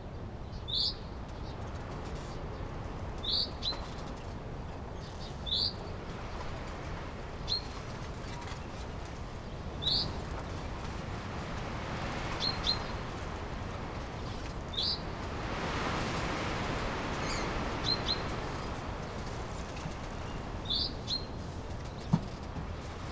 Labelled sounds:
Common Chaffinch (Fringilla coelebs)
- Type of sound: call